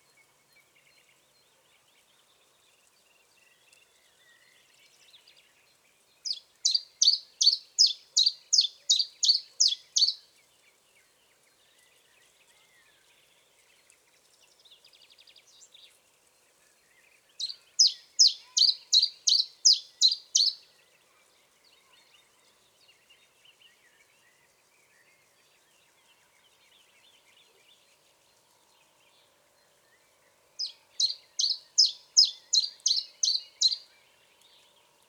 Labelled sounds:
Common Chiffchaff (Phylloscopus collybita)
- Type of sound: song